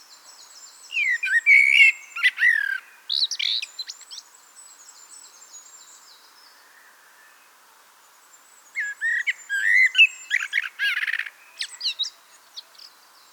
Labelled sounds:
Common Blackbird (Turdus merula)
- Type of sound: song